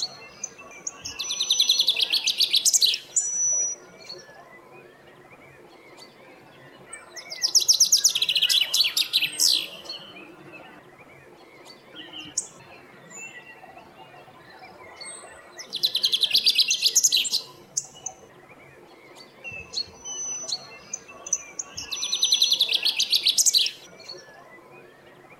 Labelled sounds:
Common Chaffinch (Fringilla coelebs)
- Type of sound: song